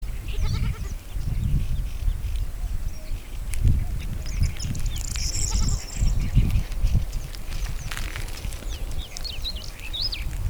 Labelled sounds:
Corn Bunting (Emberiza calandra)
- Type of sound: song
- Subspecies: buturlini
- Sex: male
- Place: Kogon, Kagan District, Bukhara Province, Uzbekistan
- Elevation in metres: 240
- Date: 2014-05-07 15:30